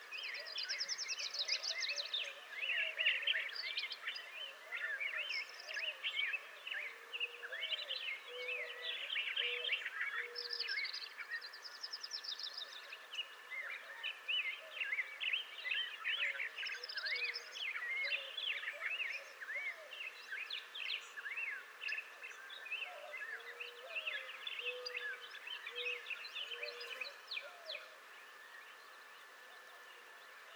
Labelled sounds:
Lincoln's Sparrow (Melospiza lincolnii)